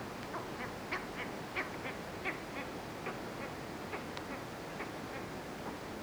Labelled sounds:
Western Cattle Egret (Bubulcus ibis)
- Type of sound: nocturnal flight call
- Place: Arrondissement de Quimper (near Pont-Croix), Finistère, Bretagne, France
- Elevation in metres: 0
- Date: 2023-12-17 05:30